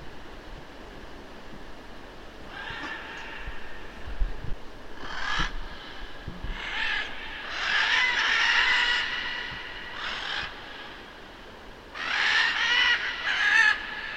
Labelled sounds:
Military Macaw (Ara militaris)
- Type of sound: call